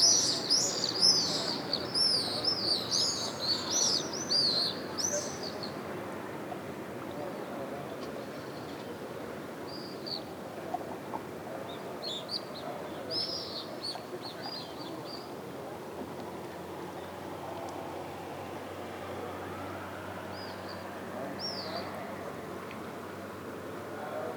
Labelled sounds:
Pallid Swift (Apus pallidus)
- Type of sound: flight call